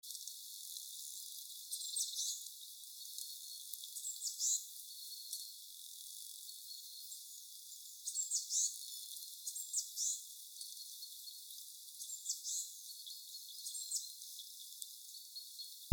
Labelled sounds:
Eurasian Blue Tit (Cyanistes caeruleus)
- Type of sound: call
- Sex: male
- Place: Cheboksary, gorod Cheboksary, Республика Чувашская - Чувашия, Russian Federation
- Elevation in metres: 190
- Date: 2014-03-22 11:30